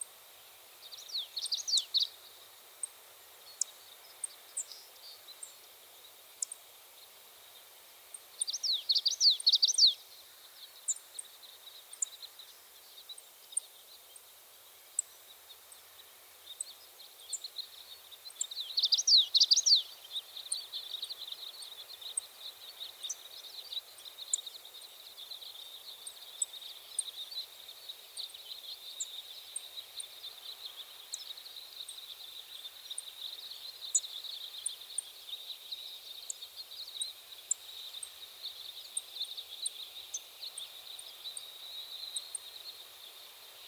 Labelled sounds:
Savannah Sparrow (Passerculus sandwichensis)